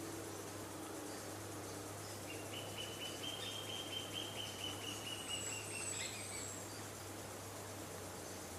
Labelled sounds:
Olivaceous Woodcreeper (Sittasomus griseicapillus)
- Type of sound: song
- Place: Fazenda São Miguel, Itajá, Goiás, Brazil
- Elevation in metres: 550
- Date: 2024-01-18 10:54